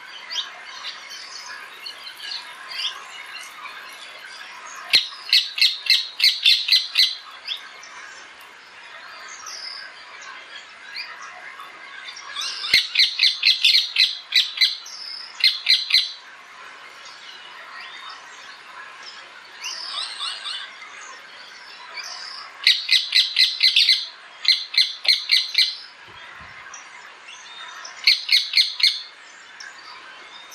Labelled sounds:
Rufous Hornero (Furnarius rufus)
- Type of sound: alarm call